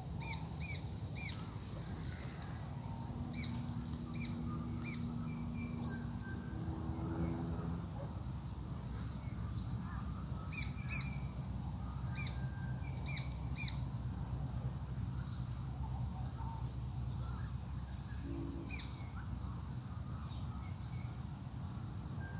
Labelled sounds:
White-throated Honeyeater (Melithreptus albogularis)
- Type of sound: song